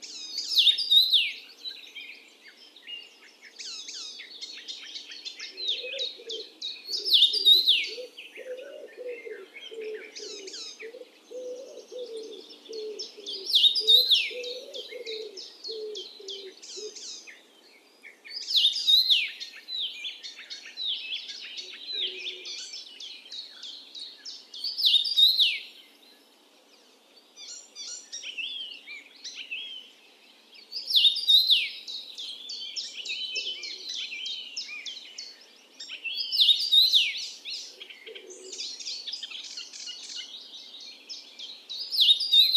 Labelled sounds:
Common Rosefinch (Carpodacus erythrinus)
- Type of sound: song